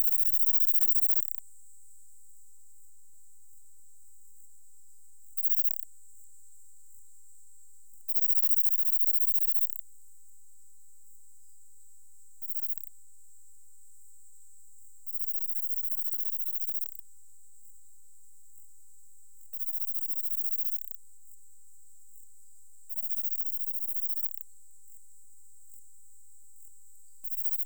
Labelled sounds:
Platycleis affinis
- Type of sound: calling song
- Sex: male
- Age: adult
- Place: Andalusia 2017-7-2 loc.4 Las Juntas, Sierra de Baza, Spain
- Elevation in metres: 1462
- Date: 2017-07-02 13:55